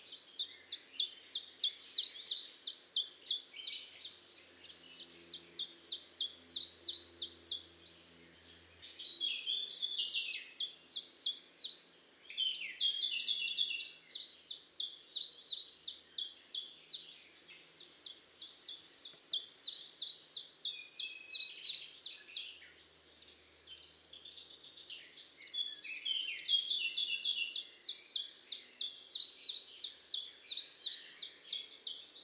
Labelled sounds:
Common Chiffchaff (Phylloscopus collybita)
- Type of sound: song
- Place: Raizeux, Yvelines, Île-de-France, France
- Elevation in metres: 130
- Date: 2020-06-16 16:30